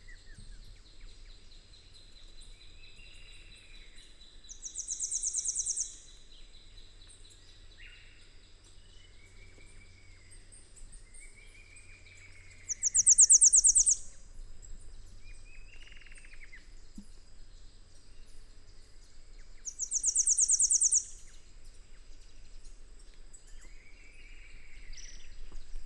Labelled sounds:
Temminck's Seedeater (Sporophila falcirostris)
- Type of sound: song